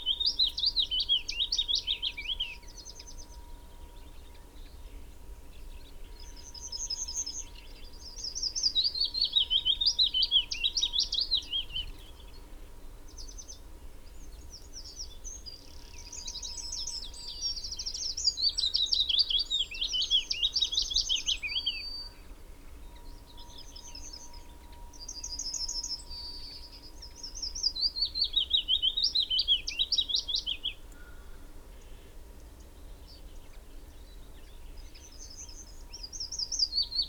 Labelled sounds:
Willow Warbler (Phylloscopus trochilus)
- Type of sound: song